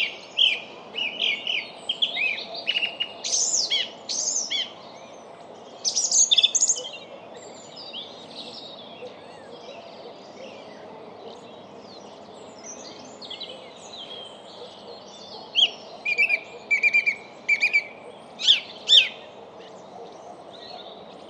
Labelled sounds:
Song Thrush (Turdus philomelos)
- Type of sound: song